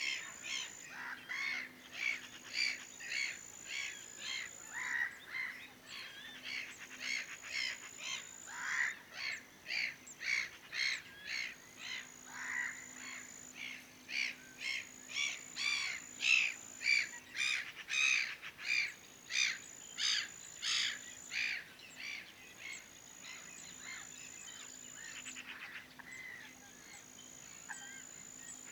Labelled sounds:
Black-headed Gull (Chroicocephalus ridibundus)
- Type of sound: flight call